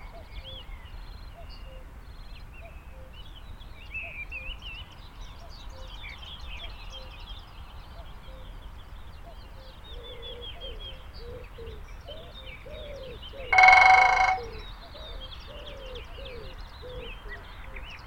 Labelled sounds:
Great Spotted Woodpecker (Dendrocopos major)
- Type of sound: drumming